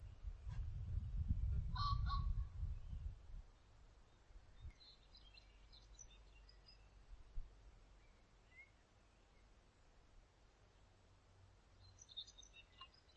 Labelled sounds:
Common Pheasant (Phasianus colchicus)
- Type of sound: song
- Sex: male
- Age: adult
- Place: Gmina Chrzanów (near Płaza), Powiat chrzanowski, Małopolskie, Poland
- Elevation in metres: 340
- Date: 2021-05-02 12:00
- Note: habitat: meadow whith some trees near the forest